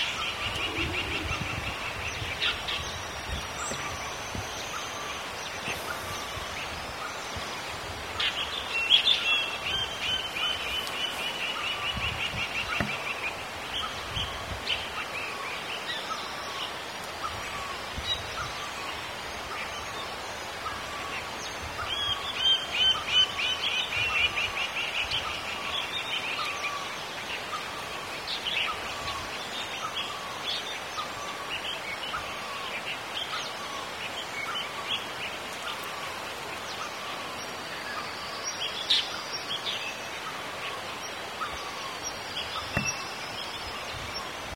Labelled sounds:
Bay Woodpecker (Blythipicus pyrrhotis)
- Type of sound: song